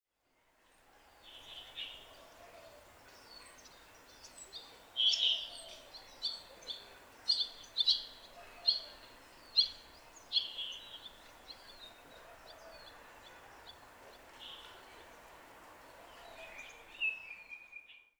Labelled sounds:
Barn Swallow (Hirundo rustica)
- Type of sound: flight call
- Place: Tianlin Community, Shanghai, China
- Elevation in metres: 10
- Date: 2022-06-08 18:12